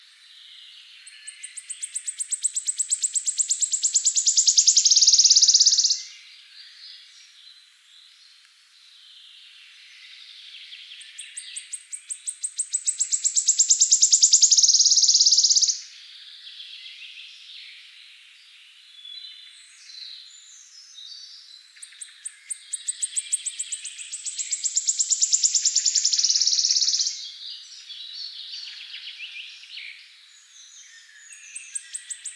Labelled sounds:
Wood Warbler (Phylloscopus sibilatrix)
- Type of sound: song
- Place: Tegeler Forst, Berlin, Germany
- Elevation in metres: 60
- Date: 2015-05-16 09:02
- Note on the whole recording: male singing from understorey branches, regularly changing singing posts during song flights; typical song, twice also alternative song with düh-series